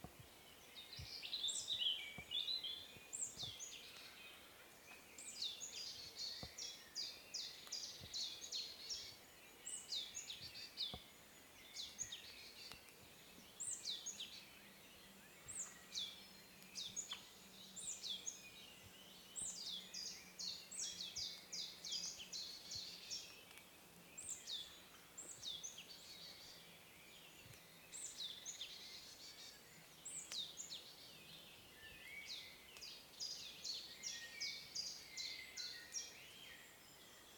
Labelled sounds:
Marsh Tit (Poecile palustris)
- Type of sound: call